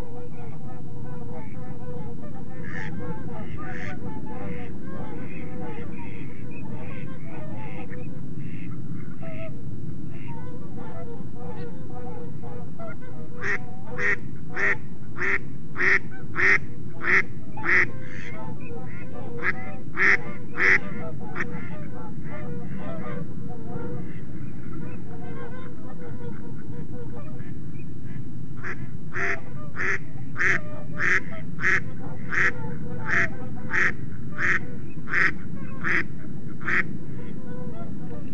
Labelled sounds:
Mallard (Anas platyrhynchos)
- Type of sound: call